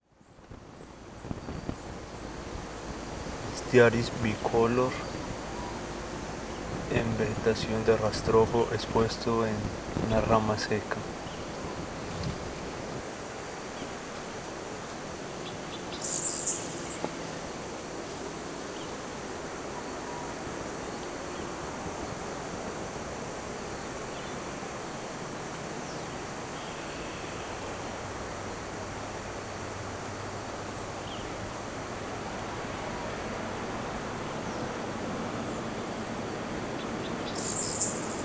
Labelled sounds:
Black-faced Grassquit (Melanospiza bicolor)
- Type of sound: song
- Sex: male
- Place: Los Limones, Dominican Republic
- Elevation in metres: 280
- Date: 2014-09-30 11:00